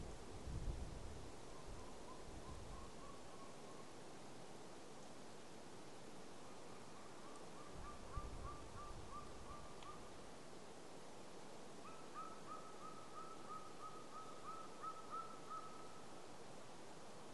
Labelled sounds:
Golden Eagle (Aquila chrysaetos)
- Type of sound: flight call
- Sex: male
- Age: adult
- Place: Vindeln, Vindeln Municipality, Västerbottens län, Sweden
- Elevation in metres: 170
- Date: 2023-03-31 17:30
- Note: An unmodified 3-series variant of the assumed contact call in XC842200; updated), where a closer description and discussion can be found. Territory code: Vin99AC; coordinates given are not for that site but for the center of Vindeln in Vindeln municipality. The recording was made within approx. 500 m from the nest, with quite open terrain all way between; recorder being deployed in October 2022 with delayed start date until 11 March 2023. Habitat: hillside with coniferous forest of spruce (Picea abies) and pine (Pinus sylvestris), altidude: approx. 280-290 m asl